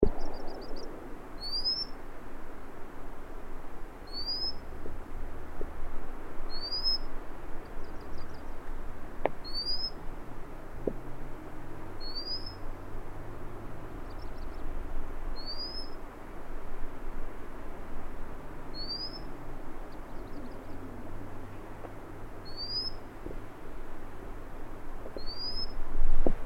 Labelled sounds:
White-capped Redstart (Phoenicurus leucocephalus)
- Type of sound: call
- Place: Balang Shan, Wolong, Sichuan, China
- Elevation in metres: 3600
- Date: 2022-07-04 12:00